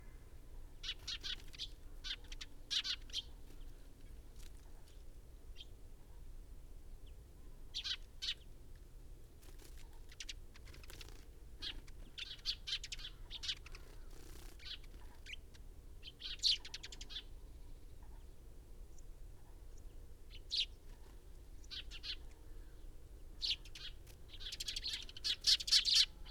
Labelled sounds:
Eurasian Tree Sparrow (Passer montanus)
- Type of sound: call
- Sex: female, male
- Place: Ryedale District (near West Lutton), North Yorkshire, England, United Kingdom
- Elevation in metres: 100
- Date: 2014-01-05 08:04
- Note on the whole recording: Tree sparrow soundscape ... not filtered ... parabolic ... five /six birds near to a possible nest site